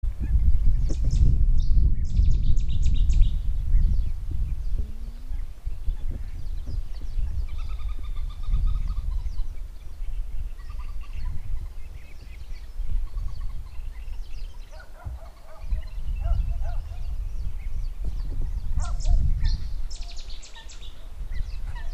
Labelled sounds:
Cetti's Warbler (Cettia cetti)
- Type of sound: song
- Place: complejo endorréico de las cabezas de san juan, sevilla, andalucía, Spain
- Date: 2014-04-12